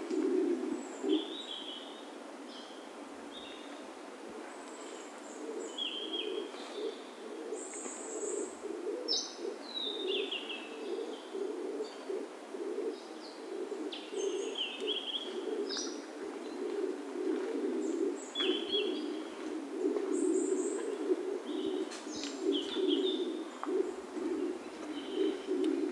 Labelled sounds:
Bolle's Pigeon (Columba bollii)
- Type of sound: song